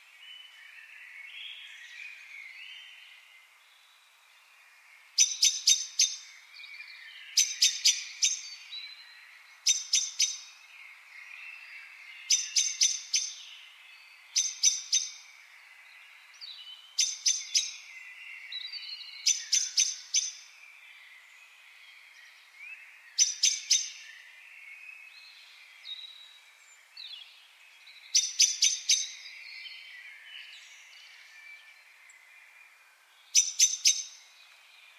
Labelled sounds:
Common Blackbird (Turdus merula)
- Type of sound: call